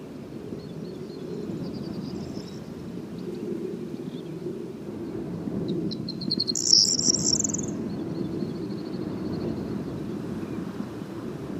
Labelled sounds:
Corn Bunting (Emberiza calandra)
- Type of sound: song